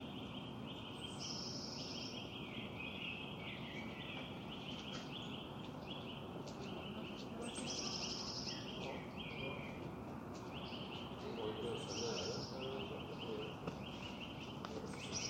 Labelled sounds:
Eurasian Blue Tit (Cyanistes caeruleus)
- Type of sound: aberrant, song
- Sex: male
- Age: adult
- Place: Stockholm, Stockholm Municipality, Stockholms län, Sweden
- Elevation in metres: 30
- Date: 2024-03-03 10:00